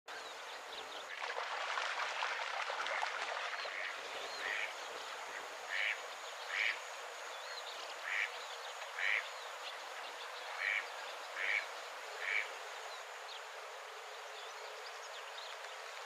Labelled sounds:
Mallard (Anas platyrhynchos)
- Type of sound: call
- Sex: male
- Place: cerro de la cigueña, los palacios, sevilla, andalucía, Spain
- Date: 2015-07-01
- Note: Un conjunto de varias lagunas con suelo arenoso y abundante vegetación de carrizos y tarays